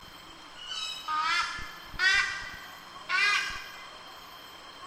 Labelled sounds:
Collared Brushturkey (Talegalla jobiensis)
- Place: Dabra, Southern Mamberamo basin, Papua, Indonesia
- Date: 2000-09-06 06:55